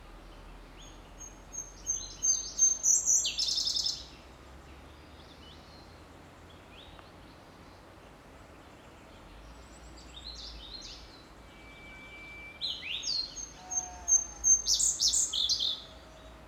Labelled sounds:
Indian Blue Robin (Larvivora brunnea)
- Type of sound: song
- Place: Lama Monastery, nr Wolong, Sichuan, China
- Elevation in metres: 2200
- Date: 2022-06-17 7:31